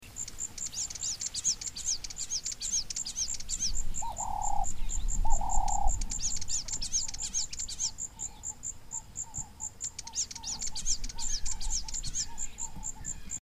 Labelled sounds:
Fawn-breasted Waxbill (Estrilda paludicola)
- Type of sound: song
- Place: Buliisa, Bulisa, Western Region, Uganda
- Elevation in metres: 650
- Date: 2000-04-11 09:00